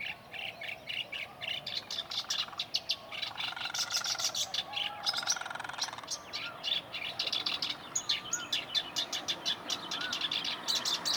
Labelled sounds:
Black-browed Reed Warbler (Acrocephalus bistrigiceps)
- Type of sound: song